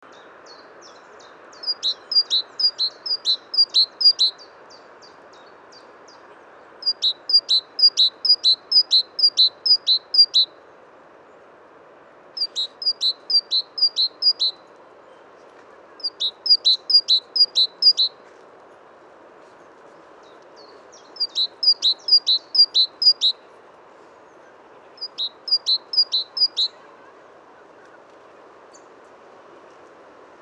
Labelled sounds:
Great Tit (Parus major)
- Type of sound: song
- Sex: male
- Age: adult
- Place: Bois de Vincennes, Paris, Île-de-France, France
- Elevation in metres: 60
- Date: 2020-03-08 10:30